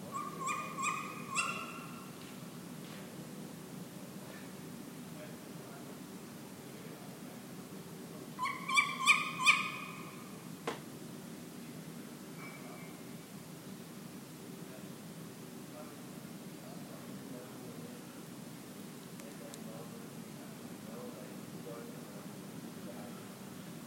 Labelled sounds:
Tawny Owl (Strix aluco)
- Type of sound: call